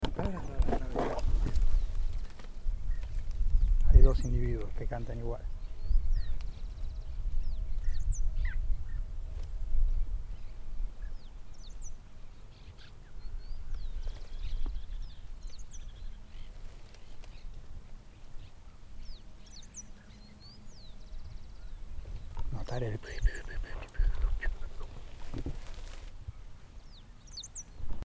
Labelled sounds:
Dot-winged Crake (Laterallus spiloptera)
- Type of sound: call
- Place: Rio Luján (Reserva Otamendi), Campana, Prov. Buenos Aires, Argentina
- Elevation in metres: 18
- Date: 2010-10-10 13:59